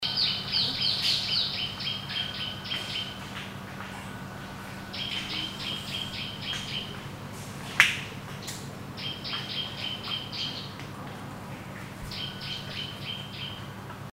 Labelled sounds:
Common Tailorbird (Orthotomus sutorius)
- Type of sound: call
- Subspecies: maculicollis
- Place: King Project, Phetchaburi, Thailand
- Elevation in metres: 15
- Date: 2012-01-23